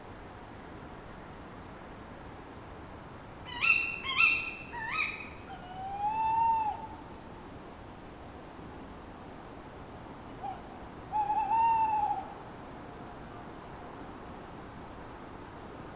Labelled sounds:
Tawny Owl (Strix aluco)
- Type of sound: call, song
- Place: Great Britain (near London), Greater London, England, United Kingdom
- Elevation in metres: 70
- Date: 2020-09-06 22:00